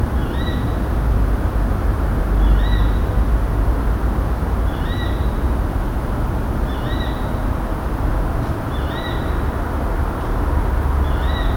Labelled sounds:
Tawny Owl (Strix aluco)
- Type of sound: call
- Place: Volkspark Schönholzer Heide (near Berlin), Berlin, Germany
- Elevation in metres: 40
- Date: 2019-08-28 04:23
- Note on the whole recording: Unsupervised recording. Normalized at -1dB